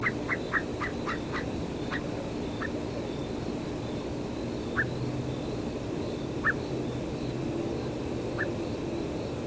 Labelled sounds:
Common Poorwill (Phalaenoptilus nuttallii)
- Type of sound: call
- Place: East Loma Alta Drive, Altadena, Los Angeles County, California, United States
- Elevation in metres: 460
- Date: 2015-11-06 18:57
- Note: Recorded on a steep, sparsely-vegetated south-facing slope as the bird was flying out from a perch, presumably to chase bugs. Equipment: Olympus LS-10S, Sennheiser ME62 microphone, and a Telinga 22 inch dish. Modifications to the file: cropped